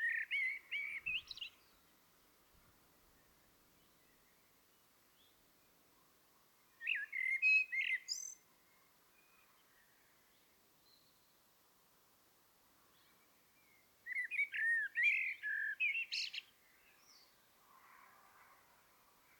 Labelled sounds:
Common Blackbird (Turdus merula)
- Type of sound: song